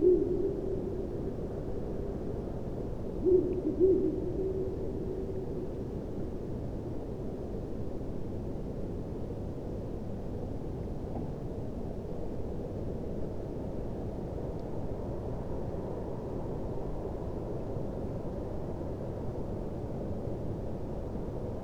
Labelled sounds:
Ural Owl (Strix uralensis)
- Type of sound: song